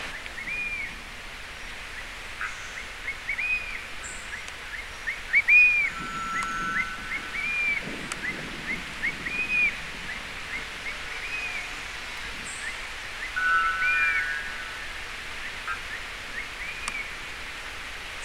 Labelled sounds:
Black Hawk-Eagle (Spizaetus tyrannus)
- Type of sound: call
- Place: Upper escalera, Bolivar, Venezuela
- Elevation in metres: 1000
- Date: 2002-07-27 11:00
- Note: ID certainty 100%. (Archiv. tape 154 side B track 14 seq. A)